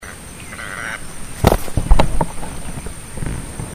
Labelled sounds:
Anhinga (Anhinga anhinga)
- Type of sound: call
- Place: Estacion Biologica Corriente, Argentina
- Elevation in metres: 60
- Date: 2011-12-14